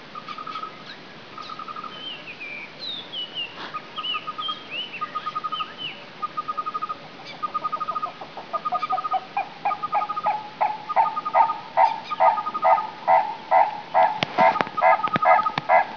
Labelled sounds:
Green Tinkerbird (Pogoniulus simplex)
- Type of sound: call